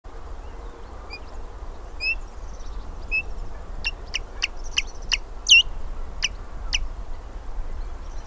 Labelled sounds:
Black-winged Kite (Elanus caeruleus)
- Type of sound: call, flight call
- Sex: female, male
- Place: espartinas, sevilla, andalucía, Spain
- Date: 2017-01-07